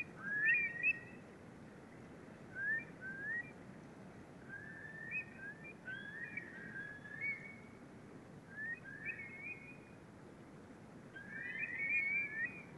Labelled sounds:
Eurasian Curlew (Numenius arquata)
- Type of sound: nocturnal flight call